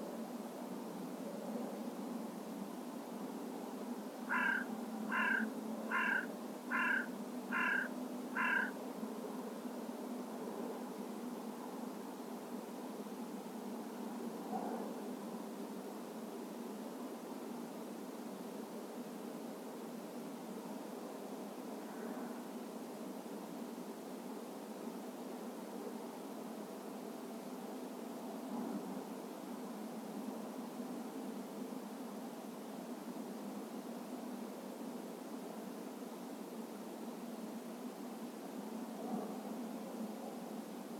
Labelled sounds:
Carrion Crow (Corvus corone)
- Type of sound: call